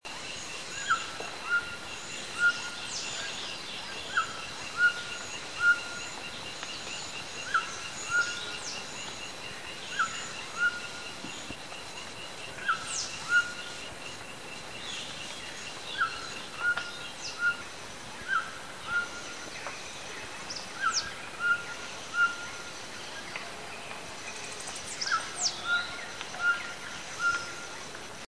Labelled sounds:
White-throated Toucan (Ramphastos tucanus)
- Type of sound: song
- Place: Mapane, Suriname
- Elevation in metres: 20
- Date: 1983-09-18